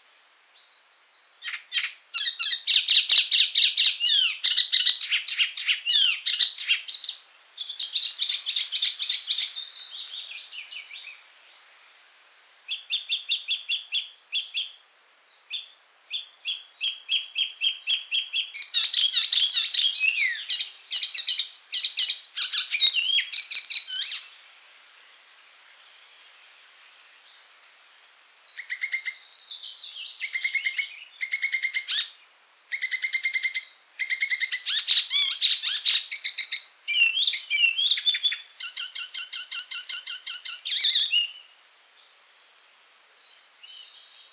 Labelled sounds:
Icterine Warbler (Hippolais icterina)